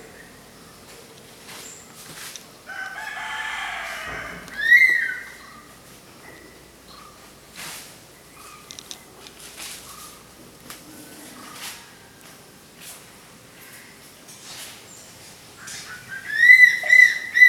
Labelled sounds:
Crested Serpent Eagle (Spilornis cheela)
- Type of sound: call